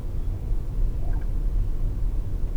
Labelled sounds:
Black-billed Cuckoo (Coccyzus erythropthalmus)
- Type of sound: nocturnal flight call
- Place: Elkins Park, PA, United States
- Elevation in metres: 60
- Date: 2014-05-21 03:33